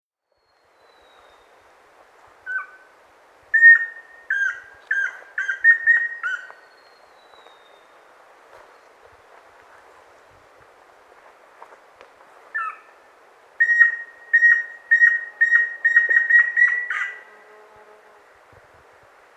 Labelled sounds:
Chestnut-naped Antpitta (Grallaria nuchalis)
- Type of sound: song
- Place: R.N. Rio Blanco, Caldas, Colombia
- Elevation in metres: 2600
- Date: 2009-12-30 10:00